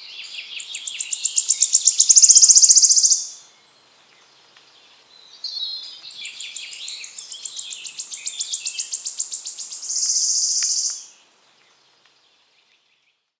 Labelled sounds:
Wood Warbler (Phylloscopus sibilatrix)